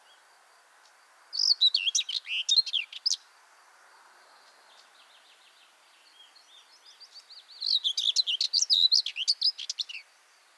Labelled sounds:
Common Whitethroat (Curruca communis)
- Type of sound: song